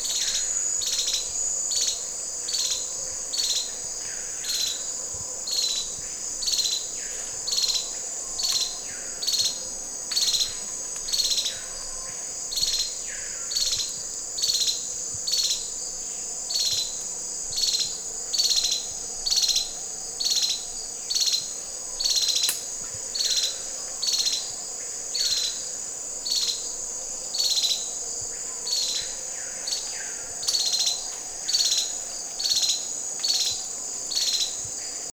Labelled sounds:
Black-faced Antbird (Myrmoborus myotherinus)
- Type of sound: alarme